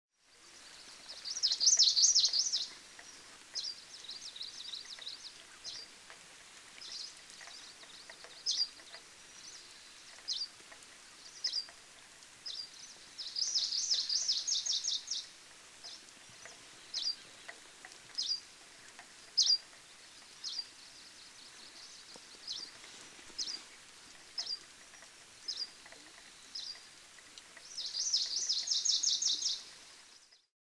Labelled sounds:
Greenish Warbler (Phylloscopus trochiloides)
- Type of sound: song
- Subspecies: obscuratus
- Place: Bei Zha Forest Reserve, Nangqian, Qinghai, China
- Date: 2019-07-14 06:30